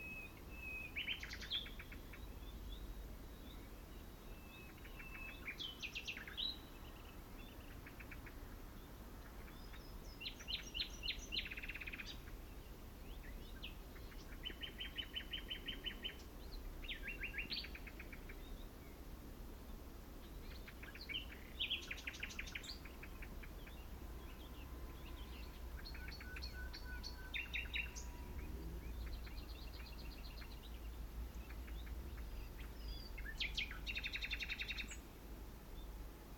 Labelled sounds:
Common Nightingale (Luscinia megarhynchos)
- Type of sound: song